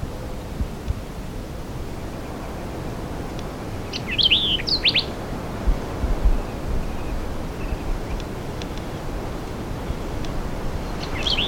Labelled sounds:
White-eyed Vireo (Vireo griseus)
- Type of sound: song